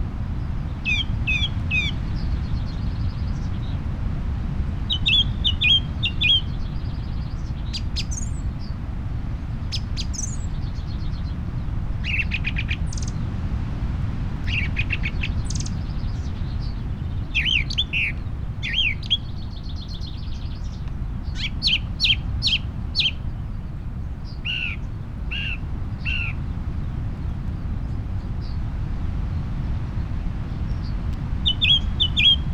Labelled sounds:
Song Thrush (Turdus philomelos)
- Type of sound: song